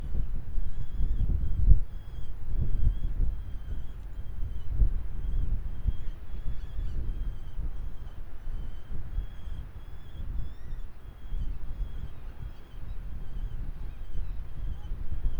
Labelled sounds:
Eleonora's Falcon (Falco eleonorae)
- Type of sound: call
- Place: Lampedusa e Linosa, Provincia di Agrigento, Italy
- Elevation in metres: 90
- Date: 2018-07-19 8:15